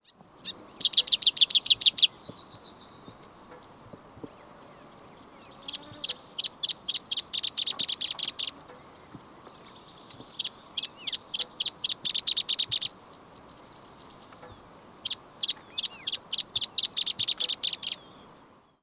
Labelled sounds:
Singing Bush Lark (Mirafra cantillans)
- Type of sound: song
- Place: Ayn Hamran, Dhofar, Oman
- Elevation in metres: 90
- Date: 2023-03-26 08:00